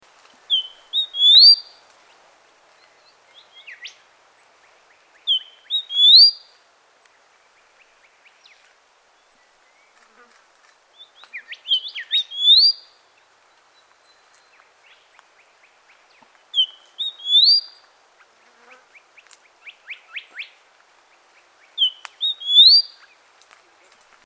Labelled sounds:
Southern Scrub Robin (Drymodes brunneopygia)
- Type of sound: song
- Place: Little Desert, Hindmarsh Shire, Victoria, Australia
- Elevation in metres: 160
- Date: 2015-10-19 09:51